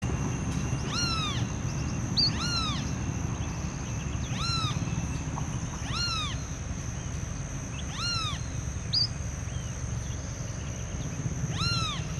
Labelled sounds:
Tropical Pewee (Contopus cinereus)
- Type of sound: call
- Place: Arenal Observatory Lodge, Fortuna, Costa Rica
- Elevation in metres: 260
- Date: 2017-01-13 06:00